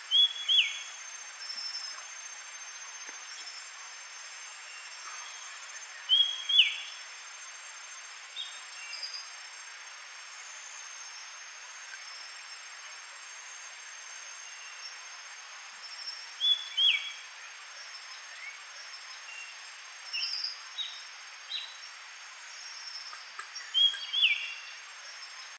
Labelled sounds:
Stuhlmann's Starling (Poeoptera stuhlmanni)